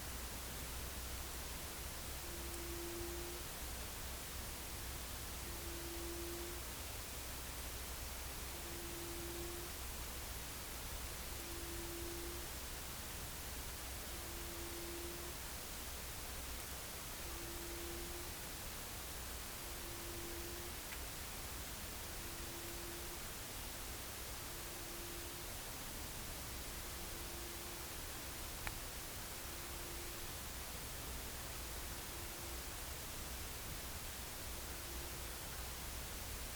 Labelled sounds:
Yellow-legged Buttonquail (Turnix tanki)
- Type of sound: song